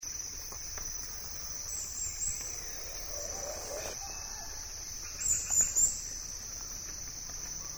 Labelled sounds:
Sula Hanging Parrot (Loriculus sclateri)
- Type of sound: flight call
- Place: north-east of Kawalu, Peleng (site 2), Indonesia
- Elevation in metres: 50
- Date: 2011-06-26 06:30